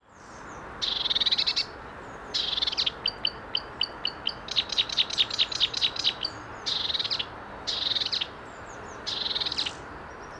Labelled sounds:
Marsh Warbler (Acrocephalus palustris)
- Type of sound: song
- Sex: male
- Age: adult
- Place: Calder wetlands, Wakefield, West Yorkshire, England, United Kingdom
- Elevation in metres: 20
- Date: 2023-06-16 10:26